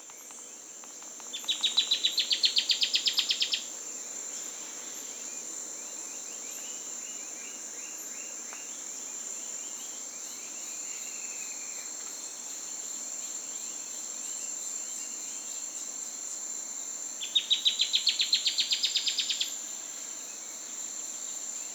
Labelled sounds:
Pacific Antwren (Myrmotherula pacifica)
- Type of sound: song
- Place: RN Canon del Rio Claro, Colombia
- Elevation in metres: 360
- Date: 2023-03-22 07:39